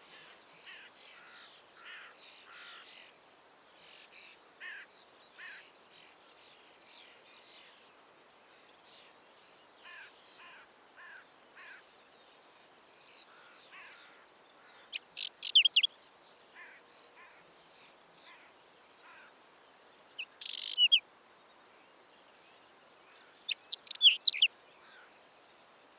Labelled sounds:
Whinchat (Saxicola rubetra)
- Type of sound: song